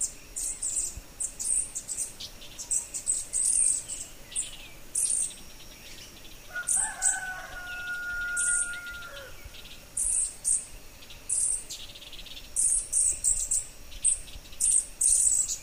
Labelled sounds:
Buzzing Flowerpecker (Dicaeum hypoleucum)
- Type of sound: call